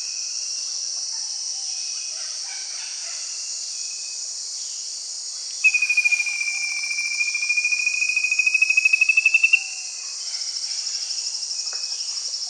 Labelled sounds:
Rufous-capped Antthrush (Formicarius colma)
- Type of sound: song